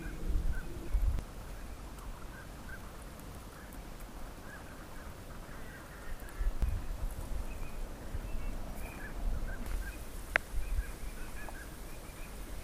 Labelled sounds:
Northern Pintail (Anas acuta)
- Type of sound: call
- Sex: female, male
- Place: Bombay Hook NWR, Kent, Delaware, United States
- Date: 2012-03-04 16:30
- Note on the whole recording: Extracted from recording of Green-winged Teal